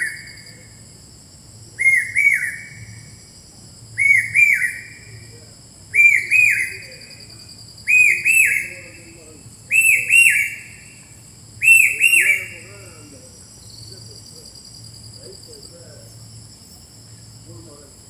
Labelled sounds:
Common Hawk-Cuckoo (Hierococcyx varius)
- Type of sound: call